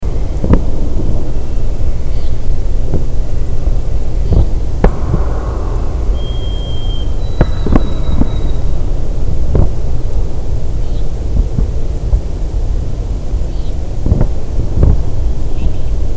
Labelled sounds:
Common Nighthawk (Chordeiles minor)
- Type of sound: call
- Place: Wood Buffalo (near Fort McMurray), Division No. 16, Alberta, Canada
- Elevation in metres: 260
- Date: 2013-06-06 22:00